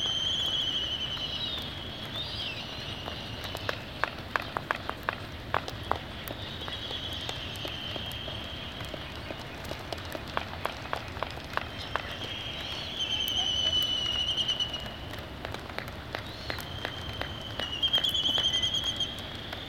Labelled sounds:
Laysan Albatross (Phoebastria immutabilis)